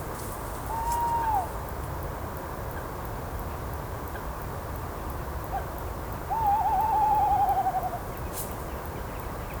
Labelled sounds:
Tawny Owl (Strix aluco)
- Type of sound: song
- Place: Le Mesnil-Saint-Denis, Yvelines, Île-de-France, France
- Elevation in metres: 170
- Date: 2020-12-07 22:00